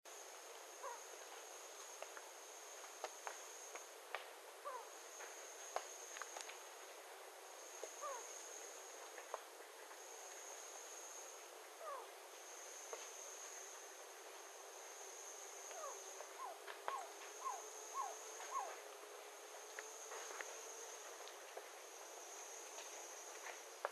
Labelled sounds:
Choco Trogon (Trogon comptus)
- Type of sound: call, song
- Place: 2.7km E Alto Tambo, Esmeraldas, Ecuador
- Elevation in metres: 890
- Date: 1997-07-30 08:55
- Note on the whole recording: Response to whistled imitation. Bird sitting about 30m up in subcanopy of tall primary cloudforest. Last song bout was interrupted as it shook off water. Tall tugged upward with each note